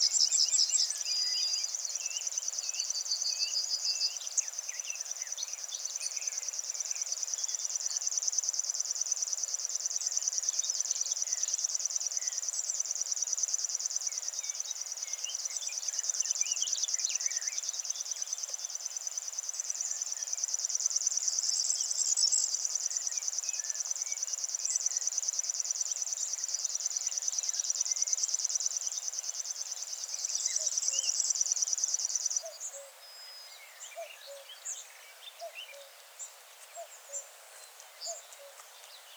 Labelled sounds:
River Warbler (Locustella fluviatilis)
- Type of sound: song